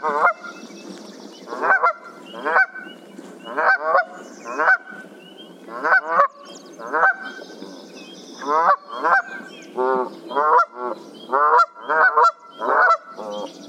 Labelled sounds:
Canada Goose (Branta canadensis)